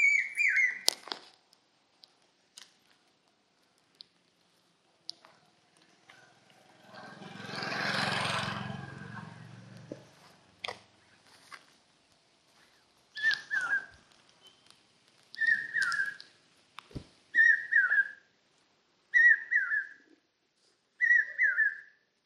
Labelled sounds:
Common Hawk-Cuckoo (Hierococcyx varius)